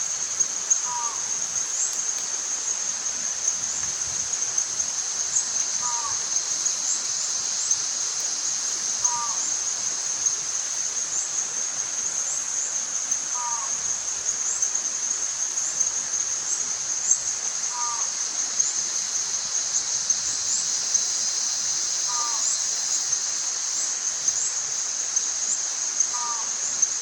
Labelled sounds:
Broad-billed Motmot (Electron platyrhynchum)
- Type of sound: song
- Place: Plantation Road, Panama Province, Panama
- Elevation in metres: 170
- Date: 2020-06-18 07:42